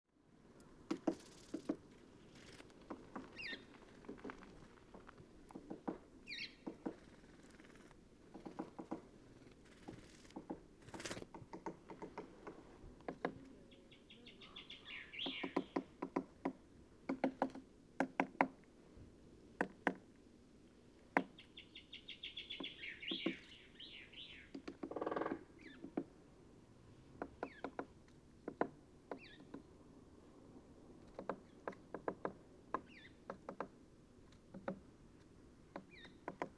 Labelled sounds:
Great Spotted Woodpecker (Dendrocopos major)
- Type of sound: drumming, feeding
- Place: Pinar Chio, Tenerife, Canarias, Spain
- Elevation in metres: 1500
- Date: 2016-12-27 09:18